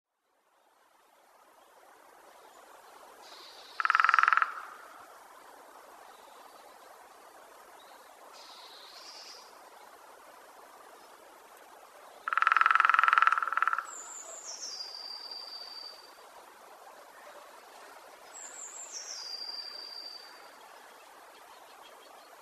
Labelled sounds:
Lesser Spotted Woodpecker (Dryobates minor)
- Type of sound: drumming
- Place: Berlare, East Flanders, Flemish Region, Belgium
- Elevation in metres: 0
- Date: 2010-04-16 15:00